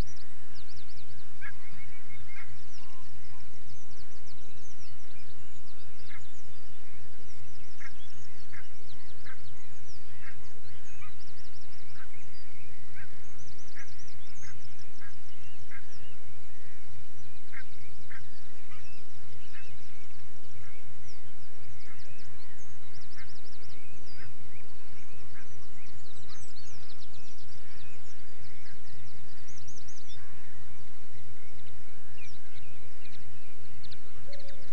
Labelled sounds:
Barnacle Goose (Branta leucopsis)
- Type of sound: nocturnal flight call